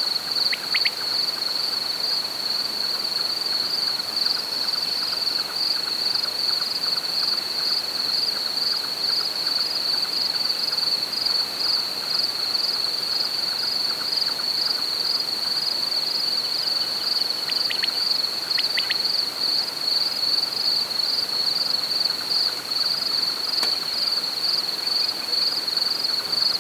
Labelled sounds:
Red-necked Nightjar (Caprimulgus ruficollis)
- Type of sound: song